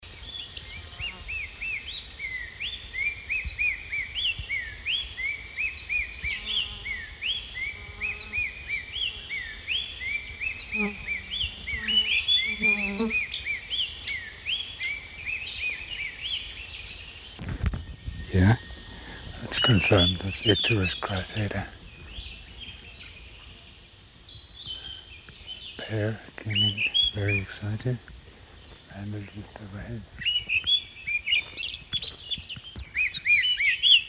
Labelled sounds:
Yellow-backed Oriole (Icterus chrysater)
- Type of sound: song
- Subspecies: giraudii
- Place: Magdalena: San Lorenzo ridge, Sierra Nevada de Santa Marta, Colombia
- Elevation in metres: 1450
- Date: 2007-02-23 09:00
- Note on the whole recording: First 17 s natural, rest after playback. Clearing in humid forest with coffee. Krabbe (2008) cut 1. Tape reference: B 346-350, 354-357